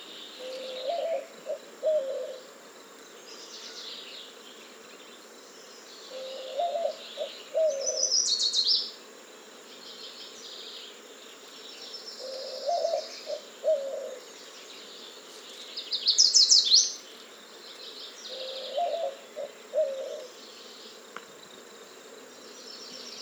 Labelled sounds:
White-winged Dove (Zenaida asiatica)
- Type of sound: song